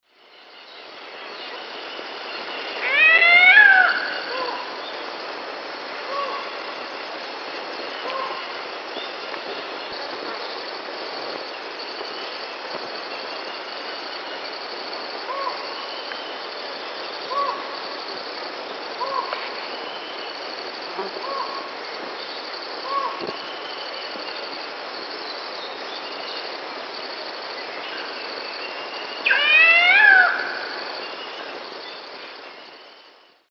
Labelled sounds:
Grey-headed Kite (Leptodon cayanensis)
- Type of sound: song
- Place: RP La Araucaria, San Pedro, Misiones, Argentina
- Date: 2001-11-02